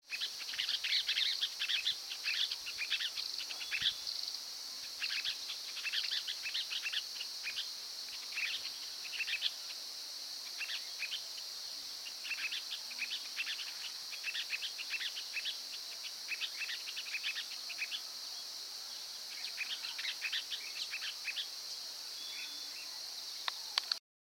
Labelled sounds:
Masked Water Tyrant (Fluvicola nengeta)
- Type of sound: song
- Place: Belo Oriente, Minas Gerais, Brazil
- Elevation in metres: 260
- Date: 2013-08-03 10:00